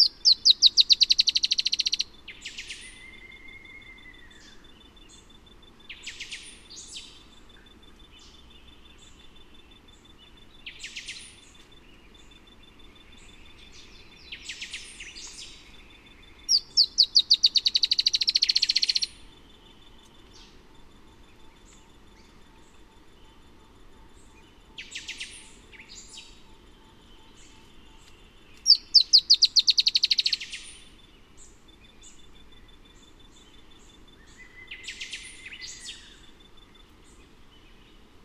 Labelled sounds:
Dusky-tailed Antbird (Drymophila malura)
- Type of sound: song